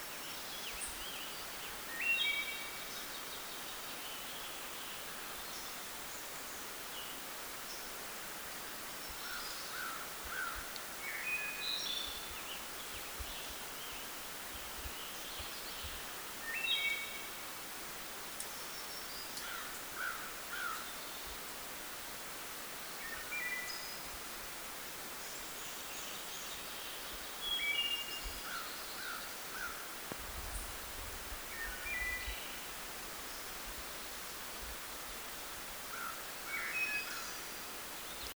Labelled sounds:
Wood Thrush (Hylocichla mustelina)
- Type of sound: song